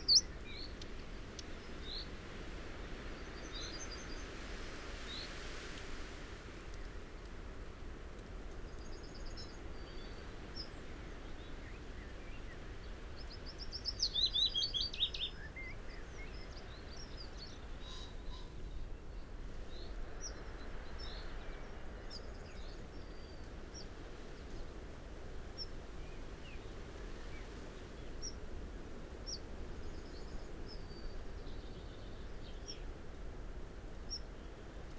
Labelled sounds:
Willow Warbler (Phylloscopus trochilus)
- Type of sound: song